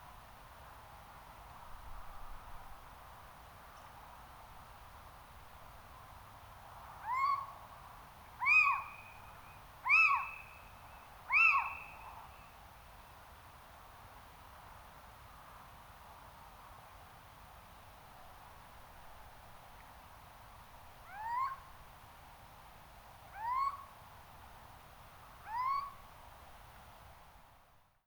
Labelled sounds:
Little Owl (Athene noctua)